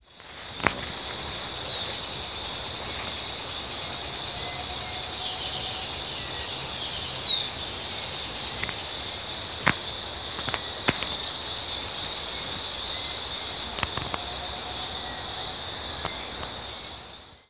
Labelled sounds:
Hooded Antpitta (Grallaricula cucullata)
- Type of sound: song
- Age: adult
- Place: El Cedral, Risaralda, Colombia
- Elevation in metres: 2200
- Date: 2015-11-30 06:10